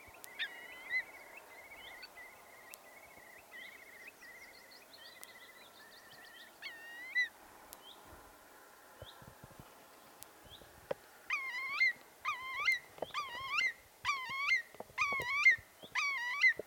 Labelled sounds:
Eurasian Curlew (Numenius arquata)
- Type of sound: flight call
- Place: Tribehou, Manche, Normandie, France
- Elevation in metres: 0
- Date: 2020-05-15 21:30